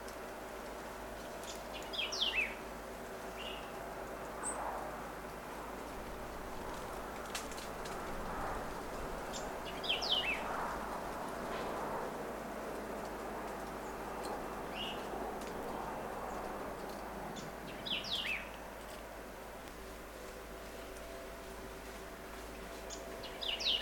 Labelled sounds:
White-eyed Vireo (Vireo griseus)
- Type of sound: call